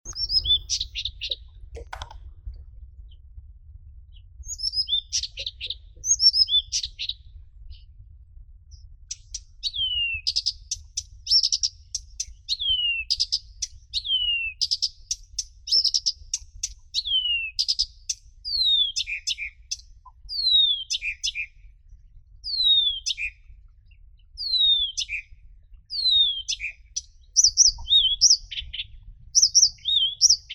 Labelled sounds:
Blyth's Reed Warbler (Acrocephalus dumetorum)
- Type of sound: song
- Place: Warszawa (near Warsaw), Warszawa, Masovian Voivodeship, Poland
- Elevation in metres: 110
- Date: 2014-06-12 23:00